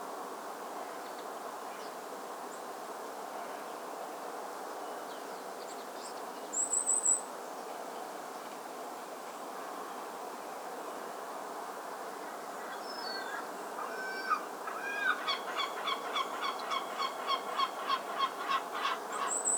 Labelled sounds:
Goldcrest (Regulus regulus)
- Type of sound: call